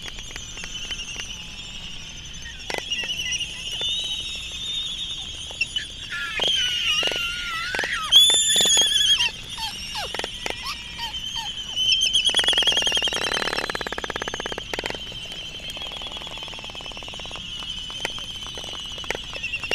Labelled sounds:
Laysan Albatross (Phoebastria immutabilis)